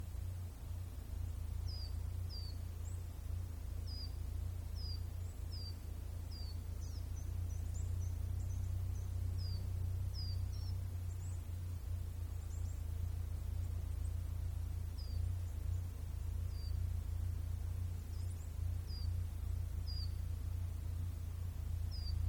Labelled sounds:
Coal Tit (Periparus ater)
- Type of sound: call
- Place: Uelzen (near Eimke), Niedersachsen, Germany
- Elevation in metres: 100
- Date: 2021-09-03 06:55